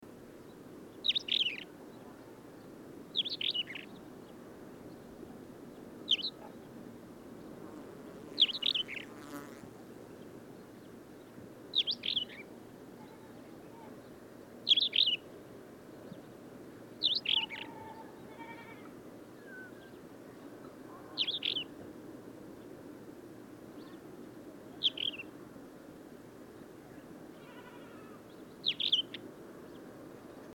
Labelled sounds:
Red-tailed Wheatear (Oenanthe chrysopygia)
- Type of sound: song?
- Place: Ras al Jinz, Oman
- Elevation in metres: 0
- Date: 2010-02-10 06:45